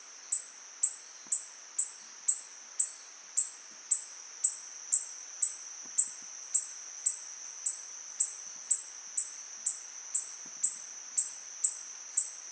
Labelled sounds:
Tawny-bellied Hermit (Phaethornis syrmatophorus)
- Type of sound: lekking